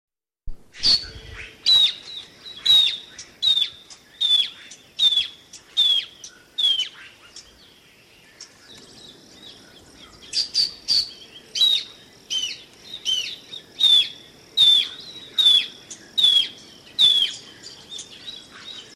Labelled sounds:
Orange-eyed Thornbird (Phacellodomus erythrophthalmus)
- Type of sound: song
- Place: Piciinguaba, Brazil
- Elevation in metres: 10